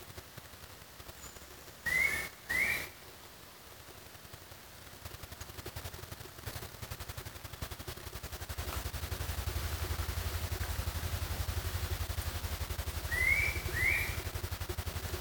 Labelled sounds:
Santa Marta Antpitta (Grallaria bangsi)
- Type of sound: song
- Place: Santa Marta, Magdalena, Colombia
- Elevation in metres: 2200
- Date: 2016-10-28 10:49